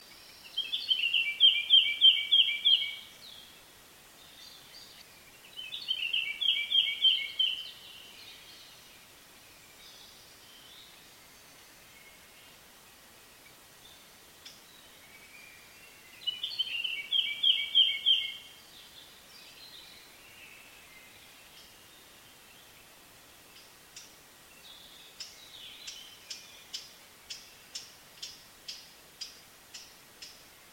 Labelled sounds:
Eurasian Blackcap (Sylvia atricapilla)
- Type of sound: alarm call, song
- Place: Lugas, Villaviciosa, Asturias, Spain
- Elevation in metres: 220
- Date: 2009-04-10 22:00